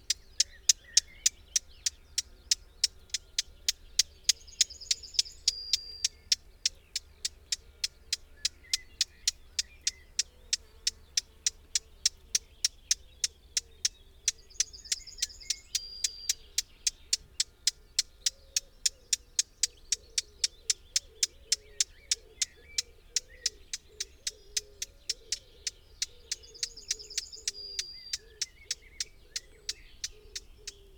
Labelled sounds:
Lesser Whitethroat (Curruca curruca)
- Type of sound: call